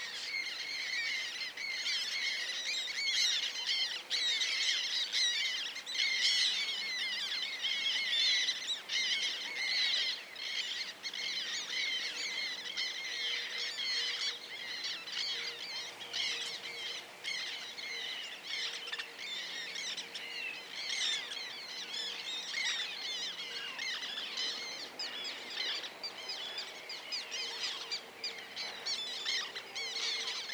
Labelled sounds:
Black Tern (Chlidonias niger)